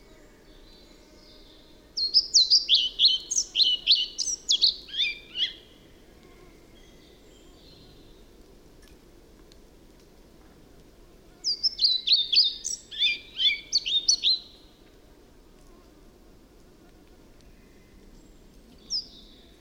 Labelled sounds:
European Pied Flycatcher (Ficedula hypoleuca)
- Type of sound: song